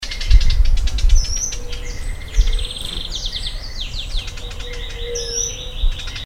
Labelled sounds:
Ochre-lored Flatbill (Tolmomyias flaviventris)
- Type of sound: song
- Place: Parque Nacional Natural Macuira, Colombia
- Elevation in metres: 500
- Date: 2005-07-05 08:00